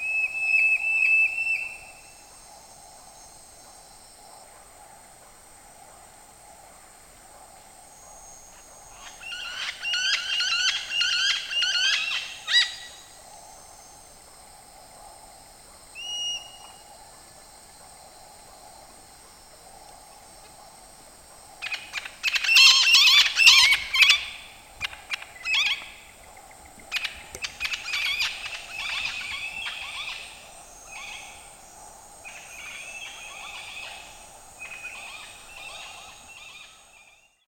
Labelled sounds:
Red-fan Parrot (Deroptyus accipitrinus)
- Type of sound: song